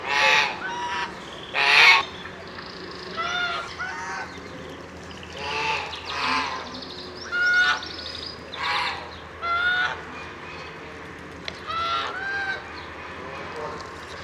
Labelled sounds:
Swan Goose (Anser cygnoides)
- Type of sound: call
- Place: La Celle-les-Bordes, Yvelines, Île-de-France, France
- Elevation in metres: 130
- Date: 2020-01-25 13:00